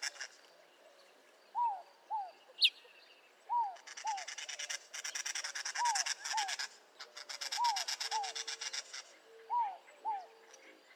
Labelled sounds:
Inca Dove (Columbina inca)